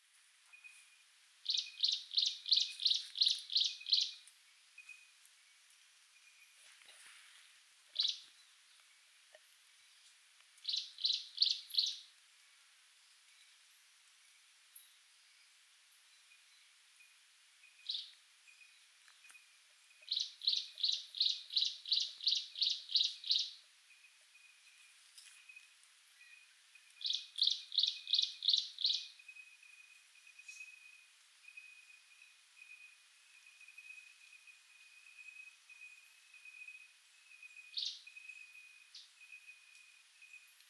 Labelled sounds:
Buff-throated Apalis (Apalis rufogularis)
- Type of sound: song
- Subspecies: sanderi
- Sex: male
- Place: Forêt de la Lama, Benin
- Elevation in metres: 70
- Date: 2016-12-04 11:00